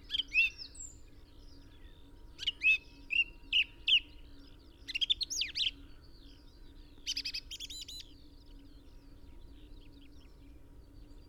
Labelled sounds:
Song Thrush (Turdus philomelos)
- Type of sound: song